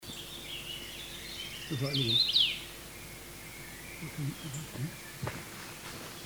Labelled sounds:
Common Rosefinch (Carpodacus erythrinus)
- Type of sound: song
- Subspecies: erythrinus
- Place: Hallands Väderö, Sweden
- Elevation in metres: 5
- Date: 2010-05-27 10:30